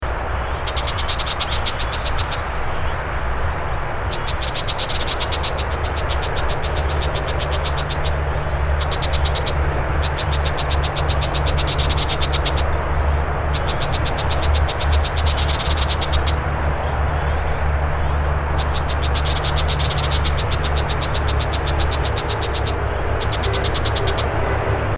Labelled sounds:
Brown Shrike (Lanius cristatus)
- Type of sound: alarm call
- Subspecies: confusus
- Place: Harbin (river), Heilongjiang Province, China
- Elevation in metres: 120
- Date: 2012-06-28 05:50
- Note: Filtered to remove noise of traffic and voices. Singing from rank vegetation and small trees near the river. Very shy and only seen poorly. Almost certainly nesting nearby - two birds calling